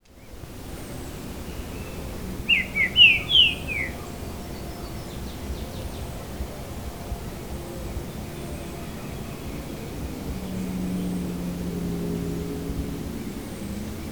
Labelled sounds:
Green-winged Saltator (Saltator similis)
- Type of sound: song
- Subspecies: similis
- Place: Serra dos Cocais, Valinhos, São Paulo, Brazil
- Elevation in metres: 800
- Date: 2020-08-30 07:30